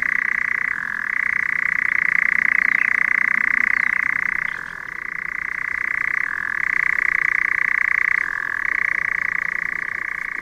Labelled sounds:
European Nightjar (Caprimulgus europaeus)
- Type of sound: song